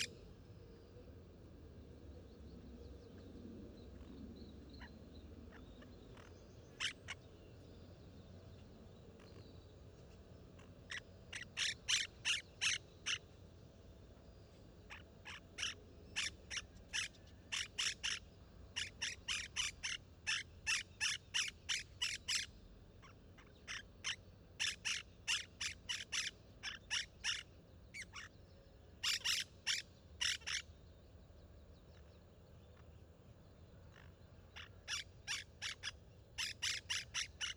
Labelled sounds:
Monk Parakeet (Myiopsitta monachus)
- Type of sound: call